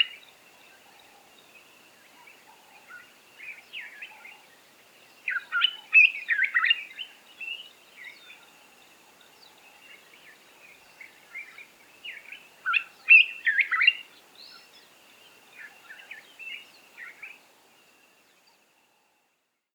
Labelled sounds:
African Red-eyed Bulbul (Pycnonotus nigricans)
- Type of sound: call